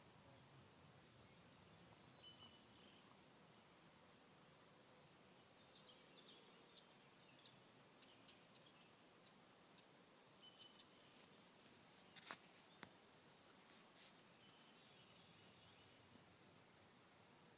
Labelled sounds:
Cirl Bunting (Emberiza cirlus)